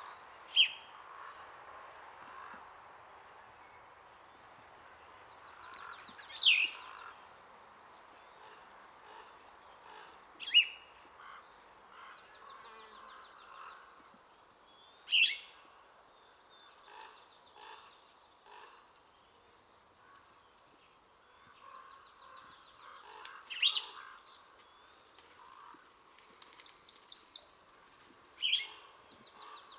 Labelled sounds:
Plumbeous Vireo (Vireo plumbeus)
- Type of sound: song